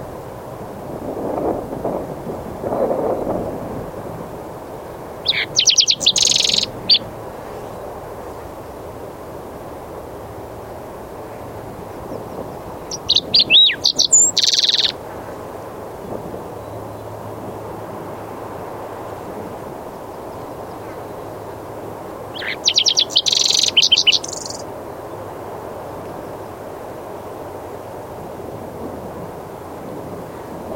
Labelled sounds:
Green-tailed Towhee (Pipilo chlorurus)
- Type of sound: song